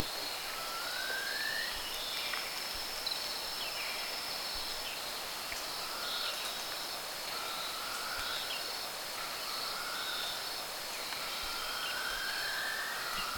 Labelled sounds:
Least Poorwill (Siphonorhis brewsteri)
- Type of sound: song
- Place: La Placa, Independencia, Dominican Republic
- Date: 2012-03-18
- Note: A couple birds singing predawn mixed in with the Hispaniolan Nightjars. The higher pitched and longer song is the poorwill